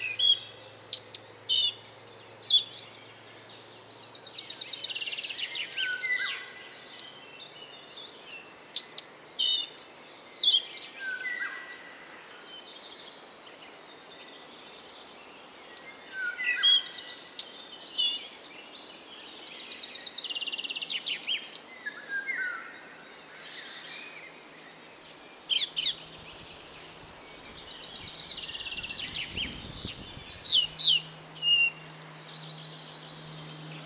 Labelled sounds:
Collared Flycatcher (Ficedula albicollis)
- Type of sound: song